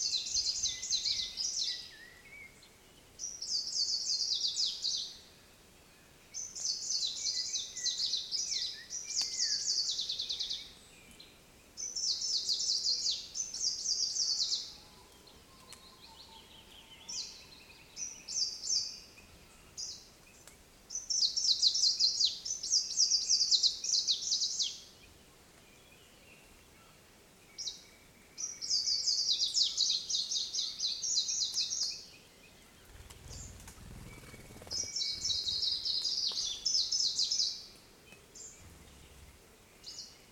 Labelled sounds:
Greenish Warbler (Phylloscopus trochiloides)
- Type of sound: song